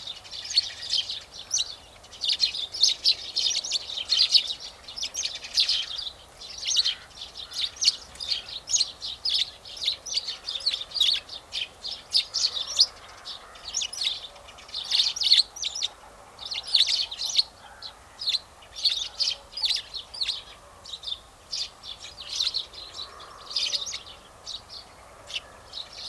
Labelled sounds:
Eurasian Tree Sparrow (Passer montanus)
- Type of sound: call